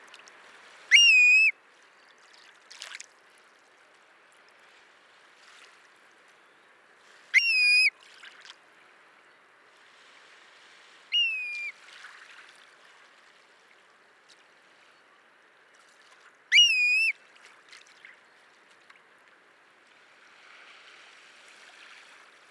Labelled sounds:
Grey Plover (Pluvialis squatarola)
- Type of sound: call